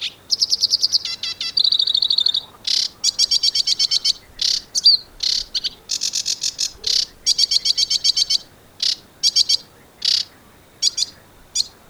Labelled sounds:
Sedge Warbler (Acrocephalus schoenobaenus)
- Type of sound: song